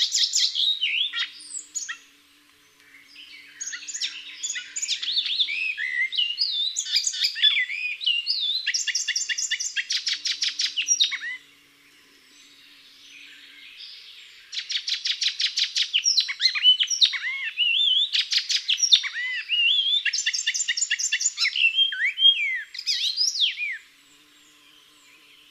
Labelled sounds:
Icterine Warbler (Hippolais icterina)
- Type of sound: song